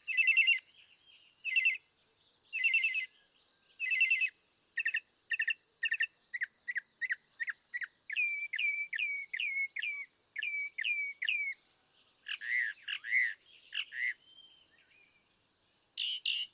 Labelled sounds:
Northern Mockingbird (Mimus polyglottos)